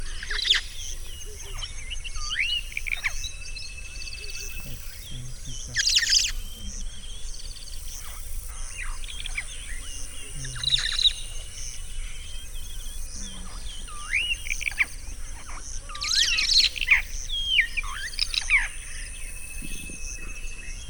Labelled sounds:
Rüppell's Starling (Lamprotornis purpuroptera)
- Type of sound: call
- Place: Lake Mburo National Park, Kiruhura, Western Region, Uganda
- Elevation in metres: 1300
- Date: 2020-03-01 11:00